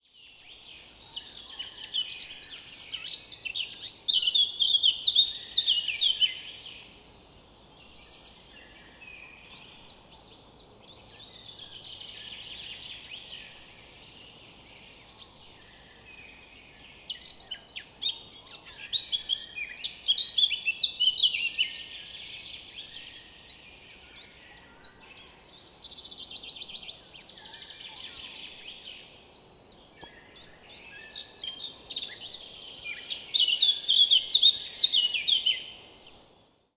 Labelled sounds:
Eurasian Blackcap (Sylvia atricapilla)
- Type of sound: song
- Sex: male
- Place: Gmina Gołdap, gołdapski, Warmińsko-Mazurskie, Poland
- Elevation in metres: 200
- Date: 2020-06-01 05:30
- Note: Mixed coniferous forest